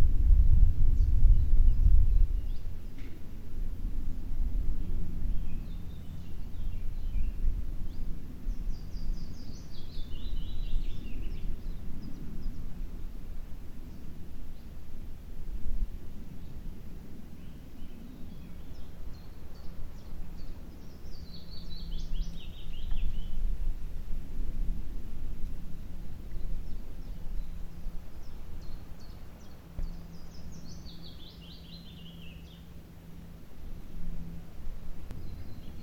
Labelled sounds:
Willow Warbler (Phylloscopus trochilus)
- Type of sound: song